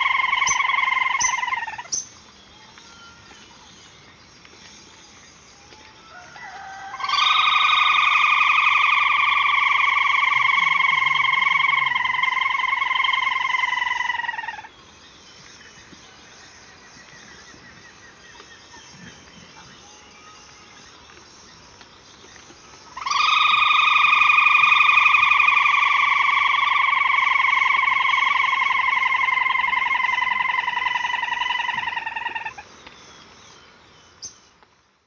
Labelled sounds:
Black-banded Crake (Laterallus fasciatus)
- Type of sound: song